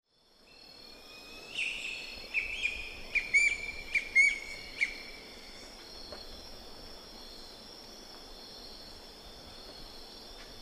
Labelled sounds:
Strong-billed Woodcreeper (Xiphocolaptes promeropirhynchus)
- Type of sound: song
- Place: Quebrada Grande-Caripe, Venezuela
- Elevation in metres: 1200
- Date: 2006-12-21 18:30